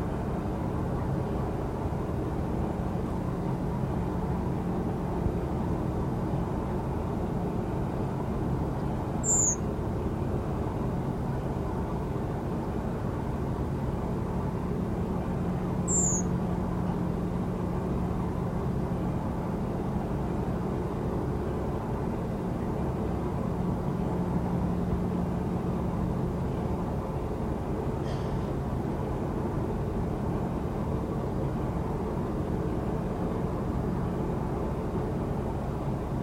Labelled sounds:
Redwing (Turdus iliacus)
- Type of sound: call